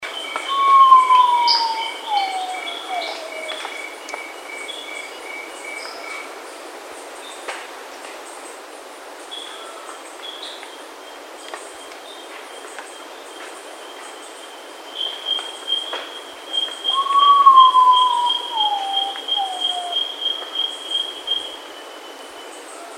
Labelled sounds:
Common Potoo (Nyctibius griseus)